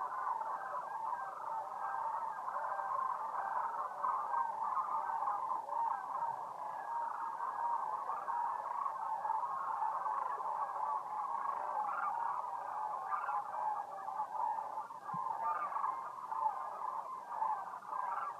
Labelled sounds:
Sandhill Crane (Antigone canadensis)
- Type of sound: call